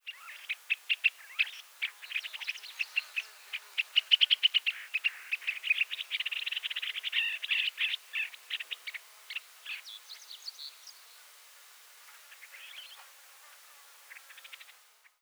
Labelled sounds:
Eastern Rock Nuthatch (Sitta tephronota)
- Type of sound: subsong
- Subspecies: obscura
- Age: adult
- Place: Geno protected area, Iran
- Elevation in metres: 950
- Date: 2019-04-29 09:00